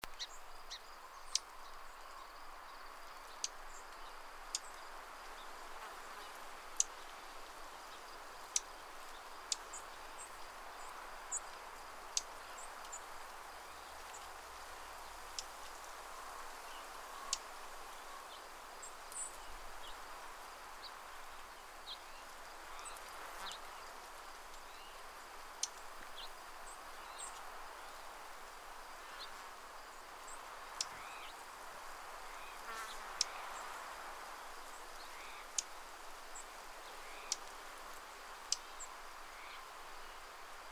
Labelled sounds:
Dark-eyed Junco (Junco hyemalis)
- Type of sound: call
- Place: Pedder Bay, Metchosin, Vancouver Island, BC, Canada
- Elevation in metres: 15
- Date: 2012-09-22 10:03
- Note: perched Recorded on a Marantz PMD661 recorder using a Sennheiser ME66 microphone